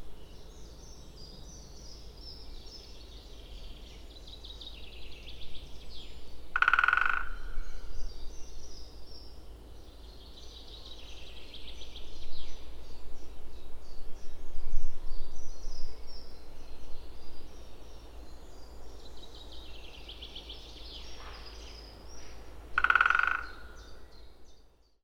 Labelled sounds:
Great Spotted Woodpecker (Dendrocopos major)
- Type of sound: drumming